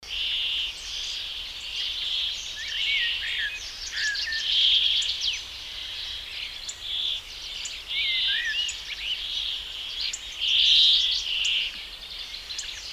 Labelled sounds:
Brambling (Fringilla montifringilla)
- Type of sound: song
- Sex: female, male
- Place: Jabłonna (near Gmina Jabłonna), Legionowo County, Masovian Voivodeship, Poland
- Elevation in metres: 80
- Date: 2013-04-17 18:00
- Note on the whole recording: Singing some birds from some hundreds (nearly 1 thousand) migrating/feeding on migration flock